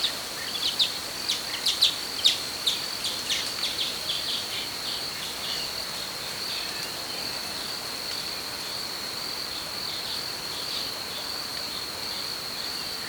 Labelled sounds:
European Greenfinch (Chloris chloris)
- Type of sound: flight call
- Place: Santiago (near Tavira), Tavira, Faro, Portugal
- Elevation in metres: 10
- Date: 2019-04-16 19:26